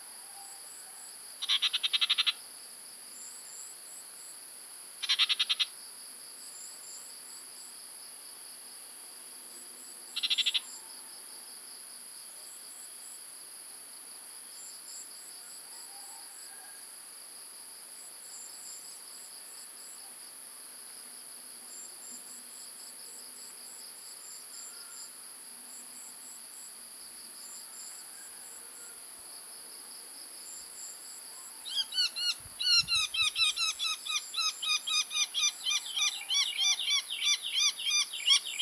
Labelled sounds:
Burmese Shrike (Lanius collurioides)
- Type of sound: call